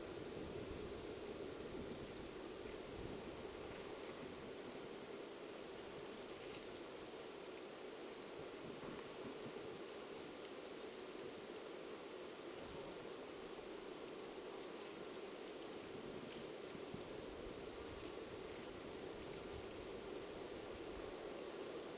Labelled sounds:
Rock Bunting (Emberiza cia)